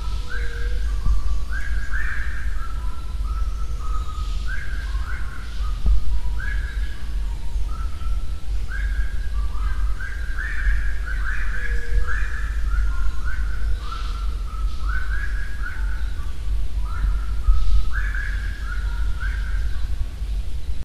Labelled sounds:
Slaty-breasted Wood Rail (Aramides saracura)